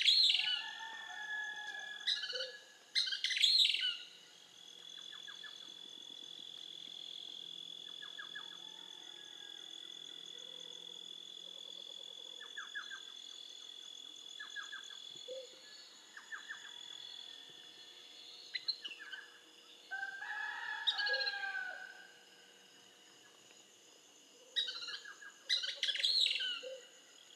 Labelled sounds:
Elf Owl (Micrathene whitneyi)
- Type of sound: call